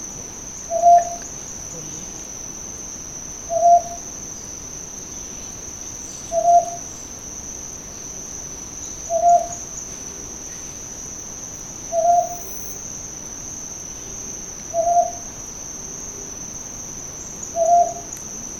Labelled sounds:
Ryukyu Scops Owl (Otus elegans)
- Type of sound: song
- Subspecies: botelensis
- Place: Lanyu, Taitung County, Taiwan
- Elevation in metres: 60
- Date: 2020-02-29 16:00